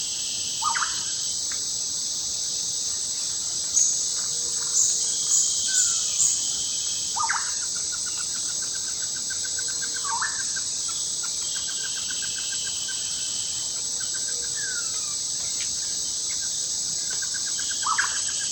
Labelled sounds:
Black-bellied Wren (Pheugopedius fasciatoventris)
- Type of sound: song
- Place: Pipeline Road, Soberania National Park, Panama
- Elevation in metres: 70
- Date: 2020-08-06 08:38